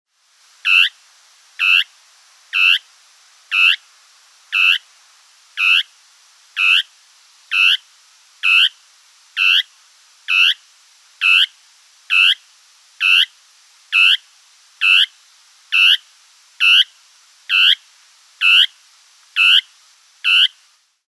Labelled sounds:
Dusky Tapaculo (Scytalopus fuscus)
- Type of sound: song
- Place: San Francisco-Los Bronces, Region Metropolitana, Chile
- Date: 2006-09-23